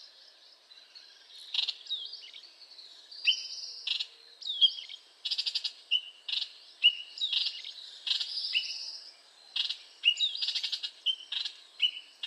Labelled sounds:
Streak-backed Oriole (Icterus pustulatus)
- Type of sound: dawn song